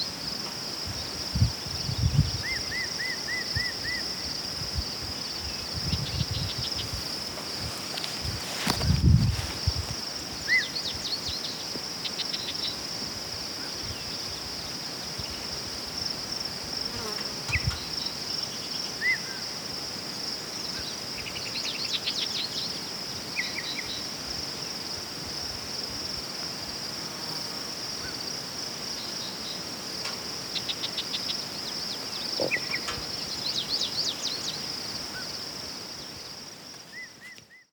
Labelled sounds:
Yellow-breasted Chat (Icteria virens)
- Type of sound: song